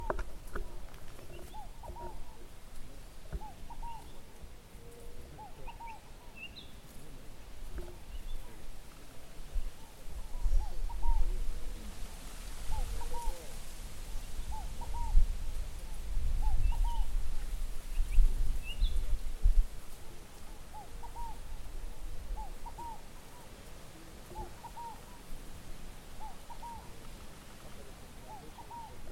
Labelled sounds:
Scaled Dove (Columbina squammata)
- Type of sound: song
- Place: Distracción, La Guajira, Colombia
- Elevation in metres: 380
- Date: 2016-07-02 18:00
- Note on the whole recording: Two individuals at arid scrub in a edge of a large dry forest tract. Recording distance was aprox 8 meters